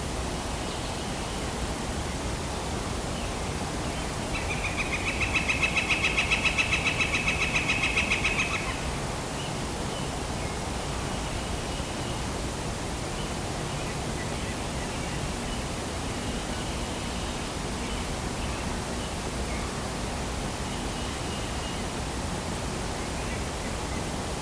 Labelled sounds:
Pileated Woodpecker (Dryocopus pileatus)